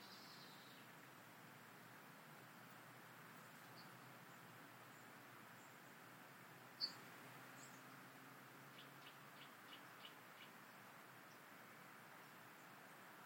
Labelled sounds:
Yellowhammer (Emberiza citrinella)